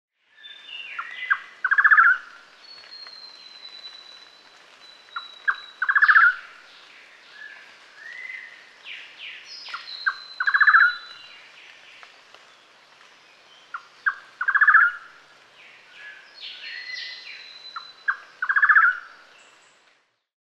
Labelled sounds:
Golden-naped Barbet (Psilopogon pulcherrimus)
- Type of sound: song
- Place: Mount Kinabalu lower slopes, Sabah, Borneo, Malaysia
- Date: 2017-02-06 07:00